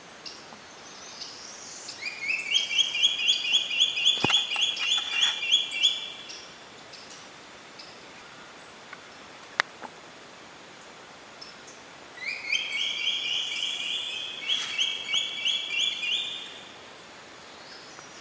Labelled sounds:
Grey-bellied Hawk (Accipiter poliogaster)
- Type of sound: song
- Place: Irineópolis, Santa Catarina, Brazil
- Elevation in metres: 750
- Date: 2011-09-24 08:30